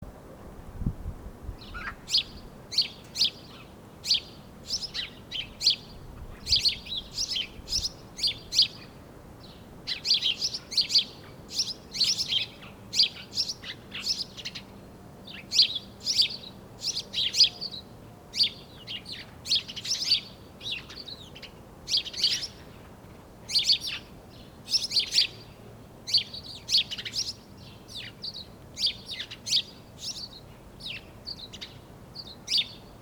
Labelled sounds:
House Sparrow (Passer domesticus)
- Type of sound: call, song
- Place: Noyabrsk, Gorod Noyabr'sk, Yamalo-Nenetskiy, Russian Federation
- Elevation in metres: 110
- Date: 2018-06-02 06:00